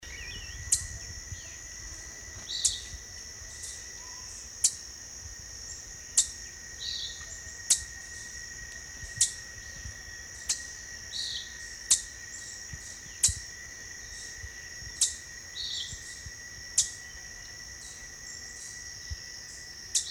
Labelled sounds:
Swallow Tanager (Tersina viridis)
- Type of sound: call
- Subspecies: grisescens
- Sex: male
- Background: Saltator maximus (call)
- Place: Magdalena: San Lorenzo ridge, Sierra Nevada de Santa Marta, Colombia
- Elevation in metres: 1250
- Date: 2007-02-25 08:20
- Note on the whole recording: Edge of semi-humid forest. Krabbe (2008) cut 2. Tape reference: A 408-420